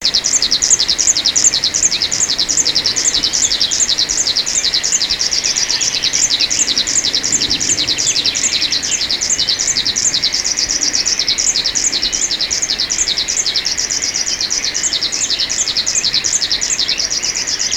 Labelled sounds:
River Warbler (Locustella fluviatilis)
- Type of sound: aberrant, song
- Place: Het Twiske, Oostzaan, Noord-Holland, Netherlands
- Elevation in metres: 0
- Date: 2004-06-04 11:00
- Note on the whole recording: Song variant. Same bird as XC651891